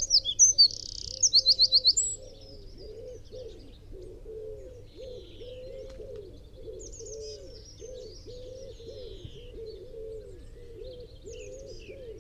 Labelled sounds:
Eurasian Wren (Troglodytes troglodytes)
- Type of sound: song